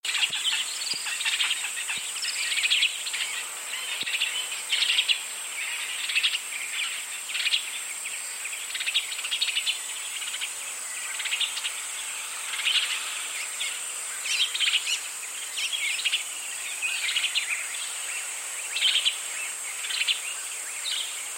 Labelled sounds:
Southern Grey-headed Sparrow (Passer diffusus)
- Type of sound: song
- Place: Kruger Park, Ehlanzeni, Mpumalanga, South Africa
- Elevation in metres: 200
- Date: 2015-12-18 06:00
- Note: Bird seen and heard calling form a tree in the early morning